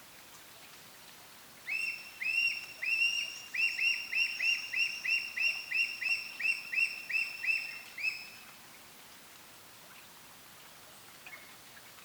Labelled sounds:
Black Hawk-Eagle (Spizaetus tyrannus)
- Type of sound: call, flight call
- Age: juvenile
- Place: Ubatuba, SP. Sertão das Cotias, Brazil
- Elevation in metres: 20
- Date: 2020-05-31 08:52
- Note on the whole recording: Gavião em plumagem juvenil, provavelmente no segundo ano de idade por ter a cabeça e o peito com resquícios dessa plumagem. Vocaliza incessantemente estes chamados muito agitados e diferentes dos outros indivíduos desta espécie. Eu nunca havia observado um Spizaetus vocalizando assim e passei longas semanas tentando registrar este indivíduo para finalmente desvendar quem era o misterioso gavião. O animal habita um sopé de encosta de mata atlântica litorânea em que a vegetação é nitidamente dividida numa parte clímax e outra secundária parcialmente regenerada por uma larga faixa desmatada onde são passadas as fiações elétricas das torres de transmissão de energia. Muitos outros gaviões e falcões de várias espécies ocorrem na mesma região, incluindo outros Spizaetus tyrannus e os demais congêneres. Nesta gravação o animal estava na parte secundária da vegetação e dado um momento atravessou a faixa das torres de transmissão para o lado "clímax" da floresta (isso é notado na gravação quando ele passa sobre o microfone a baixa altura e sua voz vai ficando mais distante aos 02:14 ). Daí em diante o microfone foi reposicionado (o ruído criado no manejo foi cortado) mas a ave mudava constantemente de posição e sua voz foi ficando cada vez mais distante. Dia com neblina densa no amanhecer e frio moderado mas com sol forte após as 08:00 hs